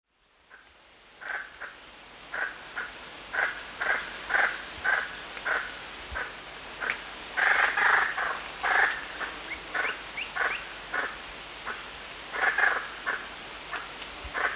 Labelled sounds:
Blue-banded Toucanet (Aulacorhynchus coeruleicinctis)
- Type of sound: call
- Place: Antenna Road, Oxapampa, Peru
- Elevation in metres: 2500